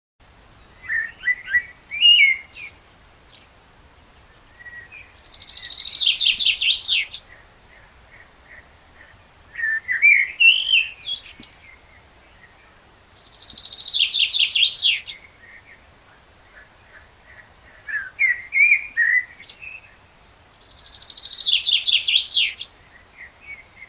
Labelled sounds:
Common Blackbird (Turdus merula)
- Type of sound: song
- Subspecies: aterrimus
- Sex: male
- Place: Martviloto, Strelcha, Pazardzhik Province, Bulgaria
- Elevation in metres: 480
- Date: 2015-05-26 18:30